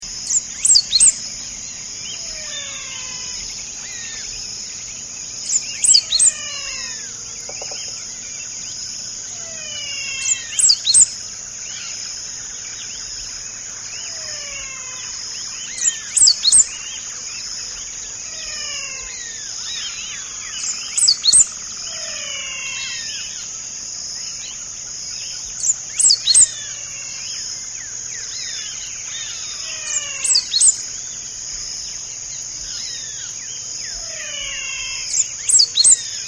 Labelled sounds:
Pampa Finch (Embernagra platensis)
- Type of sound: song
- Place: Near Trinidad, along the road to Santa Cruz, Beni, Bolivia
- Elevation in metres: 125
- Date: 1997-02-18